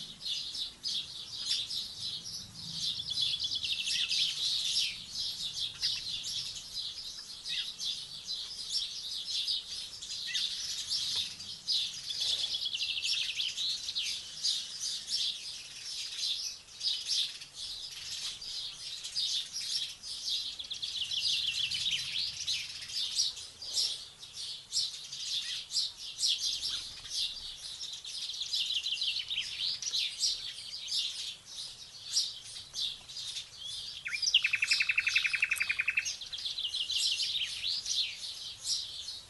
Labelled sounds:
House Sparrow (Passer domesticus)